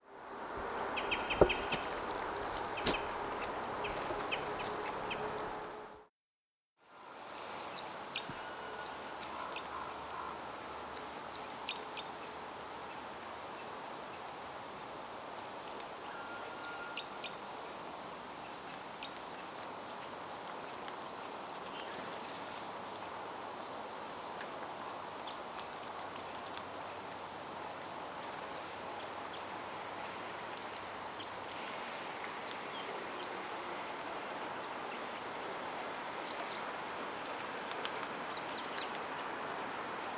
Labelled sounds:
Red Crossbill (Loxia curvirostra)
- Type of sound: call, flight call
- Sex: female, male
- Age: adult
- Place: Tuigo kalmistu (near Mõra), Kastre Rural Municipality, Tartu maakond, Estonia
- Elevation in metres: 70
- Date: 2019-11-17 11:00
- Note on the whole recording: This one includes calls of N4 (type C) and N8 type (X by Robb), both flight and excitement calls are here. The flock of 11 crossbills were feeding on a spruce, high up. Also you can hear some dropping spruce cones. 3 different cuts from the same flock